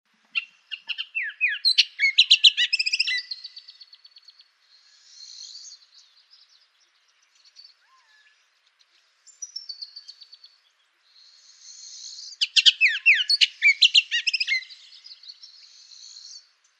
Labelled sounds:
Bullock's Oriole (Icterus bullockii)
- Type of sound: call, song
- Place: Portal, Arizona, United States
- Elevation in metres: 1400
- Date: 2015-04-23 07:37
- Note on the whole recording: adult male; songs, a few calls and rattles; same bird as recording from five minutes earlier, and possibly earlier this morning